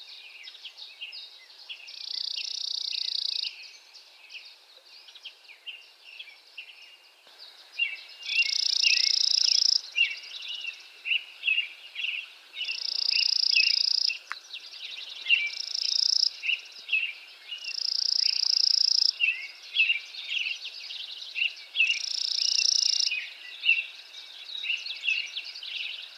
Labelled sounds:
Chipping Sparrow (Spizella passerina)
- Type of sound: dawn song